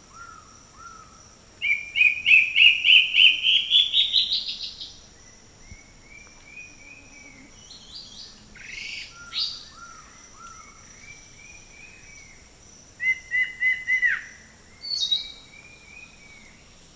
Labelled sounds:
Lawrence's Thrush (Turdus lawrencii)